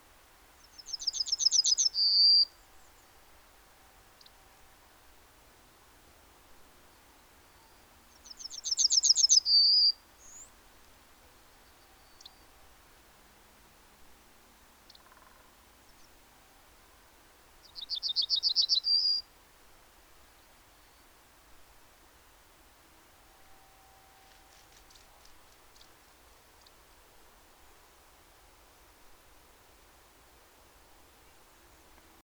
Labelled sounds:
Yellowhammer (Emberiza citrinella)